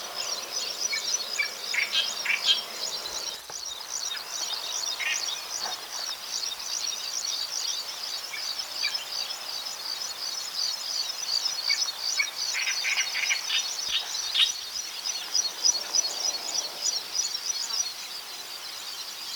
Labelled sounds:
Clamorous Reed Warbler (Acrocephalus stentoreus)
- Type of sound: song